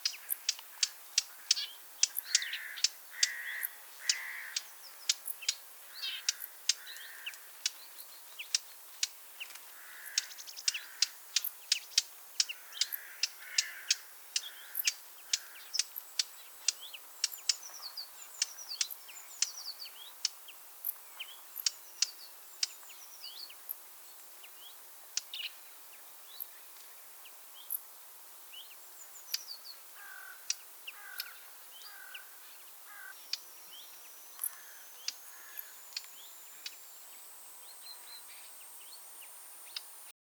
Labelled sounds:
Eurasian Blackcap (Sylvia atricapilla)
- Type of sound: alarm call, call
- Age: adult
- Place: Egelsee S near Hofstetten, Landsberg, Oberbayern, Bayern, Germany
- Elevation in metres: 650
- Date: 2021-10-01 11:50
- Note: characteristic call